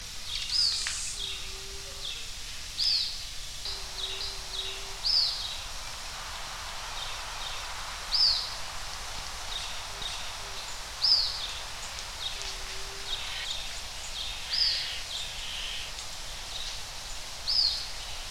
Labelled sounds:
Northern Tufted Flycatcher (Mitrephanes phaeocercus)
- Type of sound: call
- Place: Ocosingo road, Chiapas, Mexico
- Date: 2003-04-13 09:00
- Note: ID certainty 90%. (Archiv. tape 166 side B track 11 seq. B)